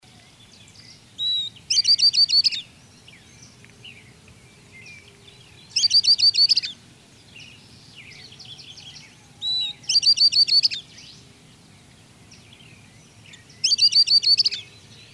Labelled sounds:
Southern Beardless Tyrannulet (Camptostoma obsoletum)
- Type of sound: dawn song
- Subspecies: bolivianum
- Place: Salta: Vaqueros, 12 km N Salta, Argentina
- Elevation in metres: 1267
- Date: 2012-11-02 06:10
- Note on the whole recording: In 4 m tall, dry, thorny, heavily disturbed riparian scrub. Upright posture, throwing head back and shaking tail with each song